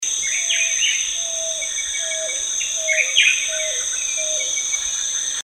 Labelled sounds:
Bare-cheeked Trogon (Apaloderma aequatoriale)
- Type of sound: song
- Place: Korup National Park, Cameroon
- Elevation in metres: 100
- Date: 2012-03-30
- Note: Not seen, singing just out of visual range in thick primary forest